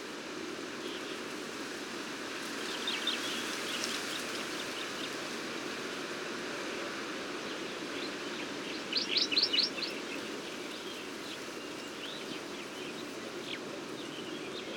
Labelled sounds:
Dusky Warbler (Phylloscopus fuscatus)
- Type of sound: song